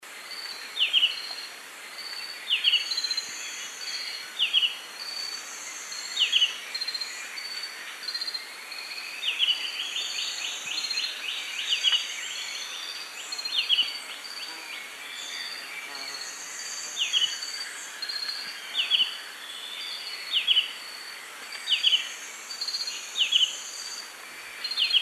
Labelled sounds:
Guianan Tyrannulet (Zimmerius acer)
- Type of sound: song
- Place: Usina Frei Caneca, Jaqueira, Pernambuco, Brazil
- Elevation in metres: 540
- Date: 2003-09-30 5:05
- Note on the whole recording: DCB 456-29